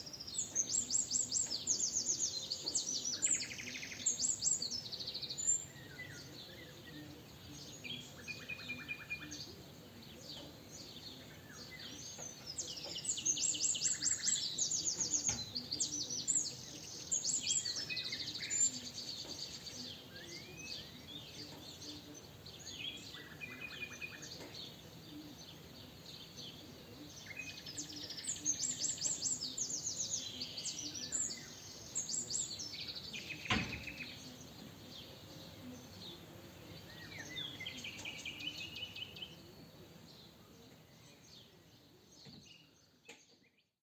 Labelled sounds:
Eurasian Wren (Troglodytes troglodytes)
- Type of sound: song